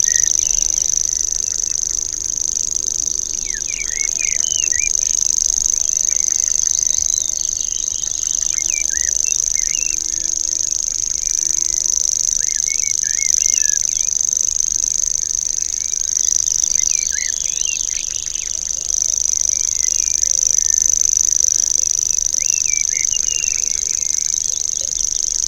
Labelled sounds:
Common Grasshopper Warbler (Locustella naevia)
- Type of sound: song